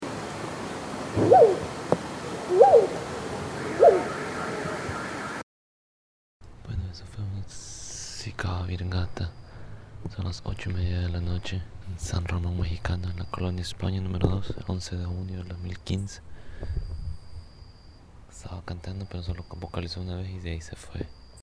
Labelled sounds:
Mottled Owl (Strix virgata)
- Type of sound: call
- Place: Mejicanos, San Salvador, San Salvador, El Salvador
- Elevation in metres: 750
- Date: 2015-06-11 20:30